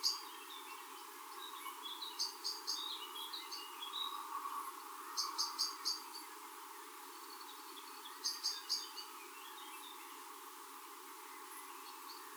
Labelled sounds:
Common Blackbird (Turdus merula)